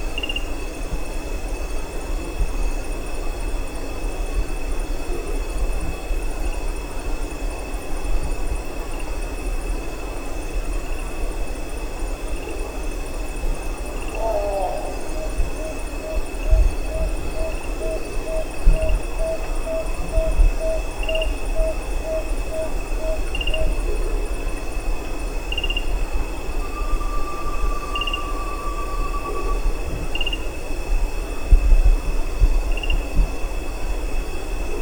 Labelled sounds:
Great Potoo (Nyctibius grandis)
- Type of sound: song